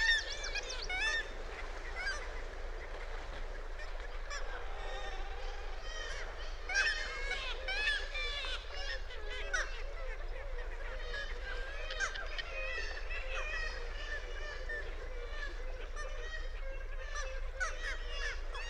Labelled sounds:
Black-legged Kittiwake (Rissa tridactyla)
- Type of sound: call